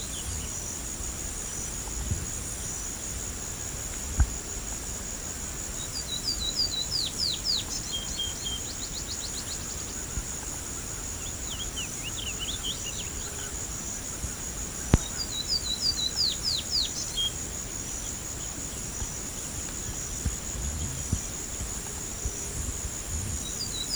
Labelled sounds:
Morelet's Seedeater (Sporophila morelleti)